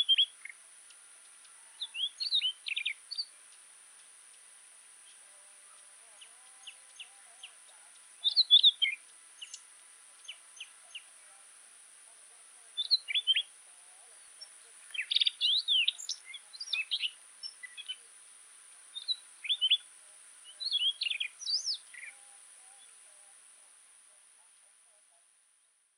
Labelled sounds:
Siberian Rubythroat (Calliope calliope)
- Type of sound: song